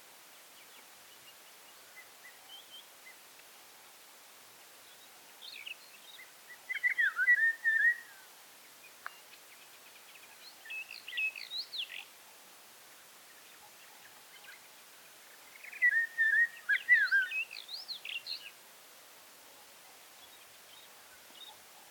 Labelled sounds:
Herero Chat (Namibornis herero)
- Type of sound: song